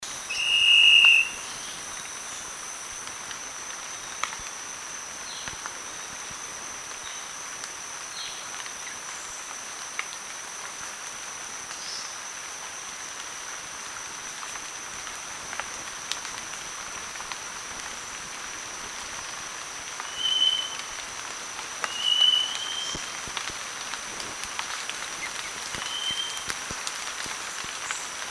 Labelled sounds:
Kolombangara Monarch (Symposiachrus browni)
- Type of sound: call
- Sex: male
- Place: Kolombangara, Hambere-Camp Prof route 450-600m, New Georgia Group, Western Province, Solomon Islands
- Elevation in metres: 400
- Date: 2015-09-07 10:39